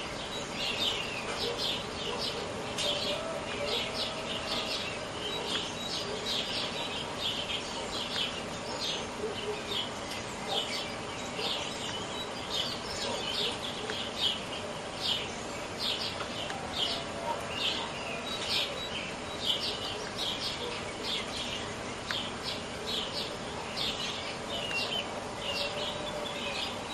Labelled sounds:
Song Thrush (Turdus philomelos)
- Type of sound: song